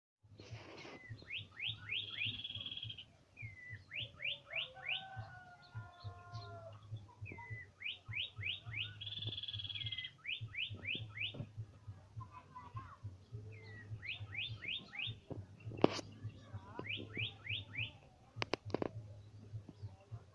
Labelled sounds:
Grey-capped Warbler (Eminia lepida)
- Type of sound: song
- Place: Githurai, Kiambu County, Kenya
- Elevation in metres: 1500
- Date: 2019-06-15
- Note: originaly recorded by chege zachariah